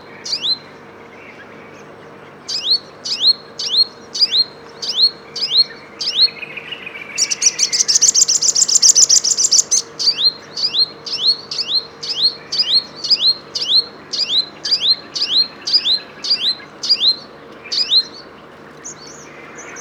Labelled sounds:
Olive-backed Sunbird (Cinnyris jugularis)
- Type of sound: song